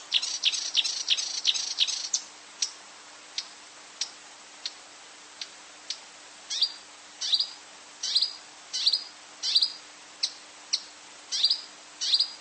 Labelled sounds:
Marsh Warbler (Acrocephalus palustris)
- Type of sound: song